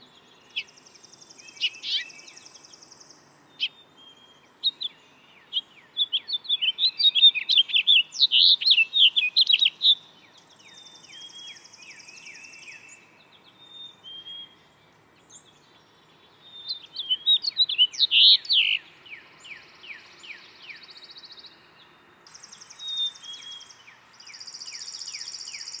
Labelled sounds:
House Finch (Haemorhous mexicanus)
- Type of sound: song
- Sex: male
- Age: adult
- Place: Brookline, Hillsborough County, New Hampshire, United States
- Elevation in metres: 70
- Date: 2021-04-25 15:30